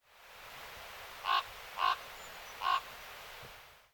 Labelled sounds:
Northern Raven (Corvus corax)
- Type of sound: call, flight call
- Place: Arrondissement de Bonneville (near Cordon), Haute-Savoie, Auvergne-Rhône-Alpes, France
- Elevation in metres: 900
- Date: 2024-03-12 11:00